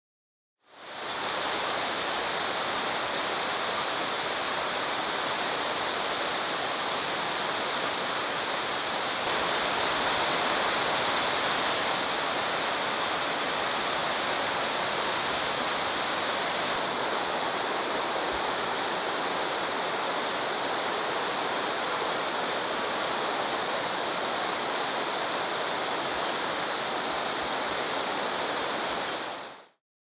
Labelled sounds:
White-naped Yuhina (Yuhina bakeri)
- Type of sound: call
- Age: adult
- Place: Jigme Singye Wangchuk N.P., Trongsa, Bhutan
- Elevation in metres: 1200
- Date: 1994-05-10 08:00
- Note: Strong low-end filter as I was recording in a gorge area